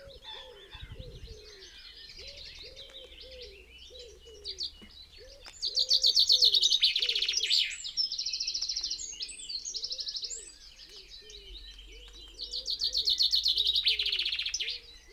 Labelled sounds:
Common Chaffinch (Fringilla coelebs)
- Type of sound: song